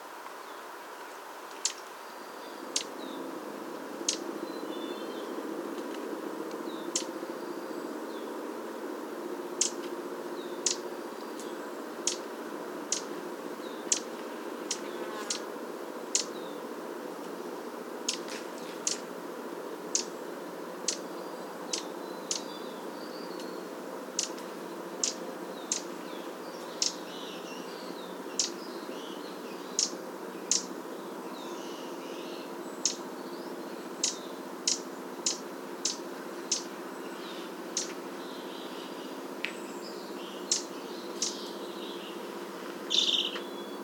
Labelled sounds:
Yellow-bellied Bush Warbler (Horornis acanthizoides)
- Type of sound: call
- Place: Nanheng, Taiwan
- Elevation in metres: 1400
- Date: 2020-04-14 07:00